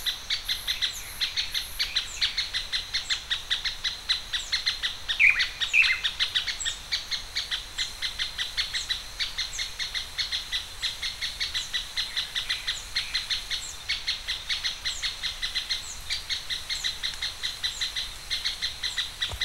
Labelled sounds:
Striated Softtail (Thripophaga macroura)
- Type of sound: call